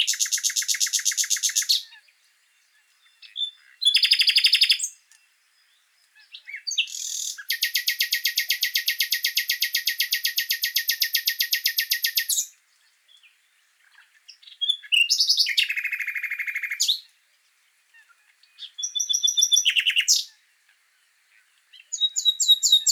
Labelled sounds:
Common Nightingale (Luscinia megarhynchos)
- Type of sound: song